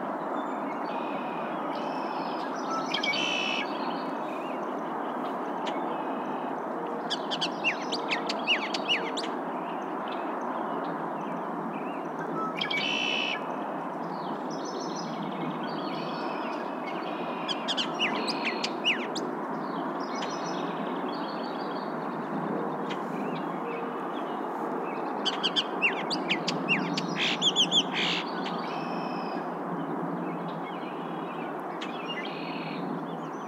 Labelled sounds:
Bullock's Oriole (Icterus bullockii)
- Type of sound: song